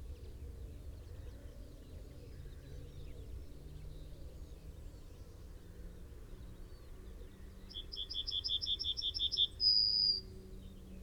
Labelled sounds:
Yellowhammer (Emberiza citrinella)
- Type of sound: song